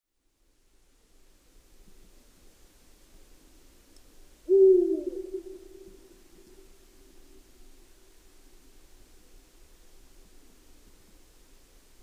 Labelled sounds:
Eurasian Eagle-Owl (Bubo bubo)
- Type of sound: song
- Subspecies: bubo
- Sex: male
- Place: Gmina Stary Brus (near Kołacze), włodawski, lubelskie, Poland
- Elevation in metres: 160
- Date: 2016-02-27 17:10